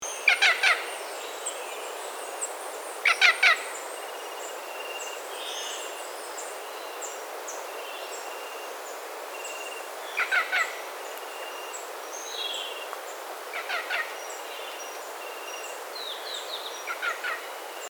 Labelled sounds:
Scaly-naped Amazon (Amazona mercenarius)
- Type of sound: call
- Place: Cabañas San Isidro, Cosanga, Napo, Ecuador
- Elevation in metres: 2100
- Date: 2008-01-12 14:00